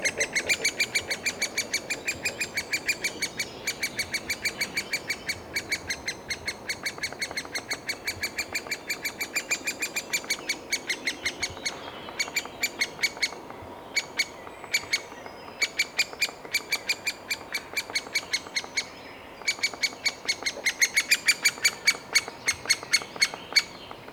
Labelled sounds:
Great Spotted Woodpecker (Dendrocopos major)
- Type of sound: begging call, knocking of juv. in nest
- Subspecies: pinetorum
- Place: Waldgelände Frohnau, Berlin, Germany
- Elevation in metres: 50
- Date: 2019-05-24 09:00